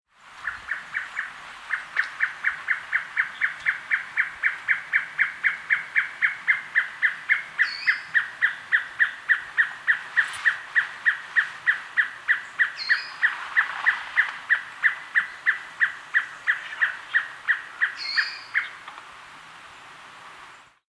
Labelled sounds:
Blackish Tapaculo (Scytalopus latrans)
- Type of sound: song
- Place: R.N. Rio Blanco, Caldas, Colombia
- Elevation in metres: 2600
- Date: 2009-12-29 08:00